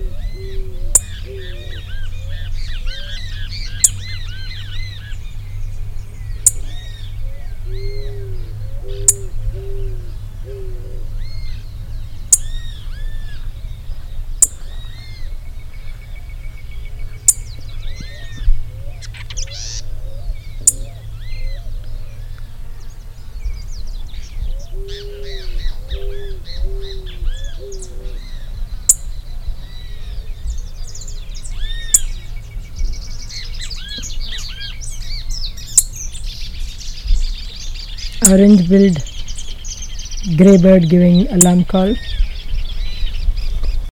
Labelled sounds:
Pampa Finch (Embernagra platensis)
- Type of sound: alarm call